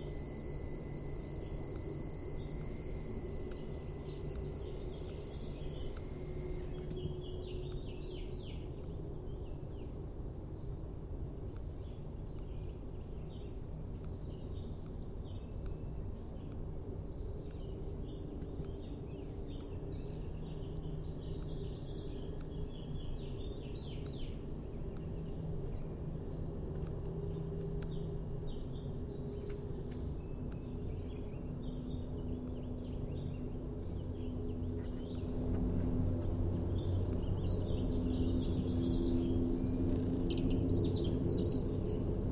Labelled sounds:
Blue-throated Mountaingem (Lampornis clemenciae)
- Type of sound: song